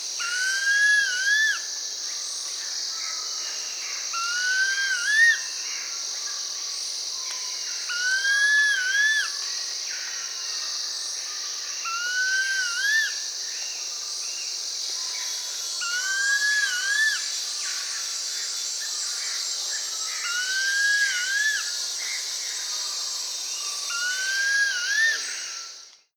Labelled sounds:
Rufous-tailed Flatbill (Ramphotrigon ruficauda)
- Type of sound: song
- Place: Reserva Natural Palmarí, Rio Javarí, AM, Brazil
- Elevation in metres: 80
- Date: 2018-09-05 08:00